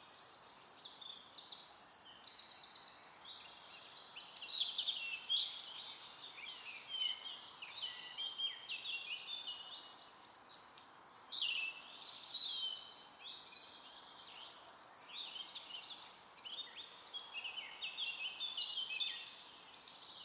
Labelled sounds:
Collared Flycatcher (Ficedula albicollis)